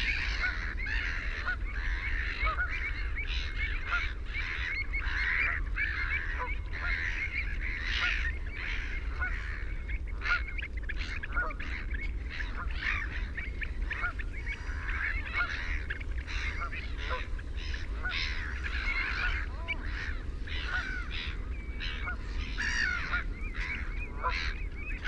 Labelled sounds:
Black-headed Gull (Chroicocephalus ridibundus)
- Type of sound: call